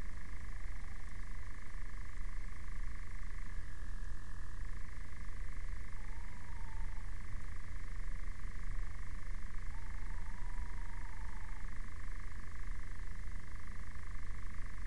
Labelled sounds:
European Nightjar (Caprimulgus europaeus)
- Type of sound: song